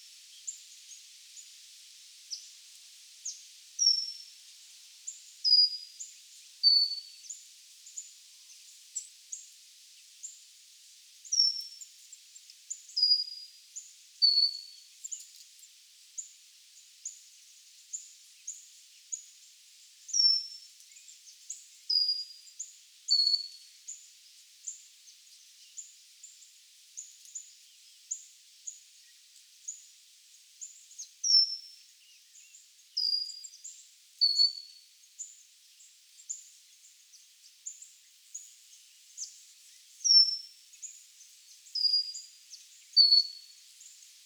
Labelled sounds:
Pygmy Cupwing (Pnoepyga pusilla)
- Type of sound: song